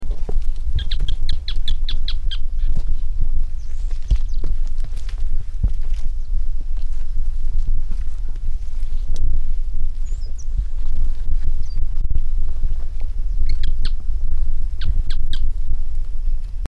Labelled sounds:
Galapagos Crake (Laterallus spilonota)
- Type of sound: call
- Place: Media Luna, Santa Cruz, Galapagos, Ecuador
- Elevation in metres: 600
- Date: 2008-02-18 9:30
- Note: Other calls were heard as well. Came in to within 1 m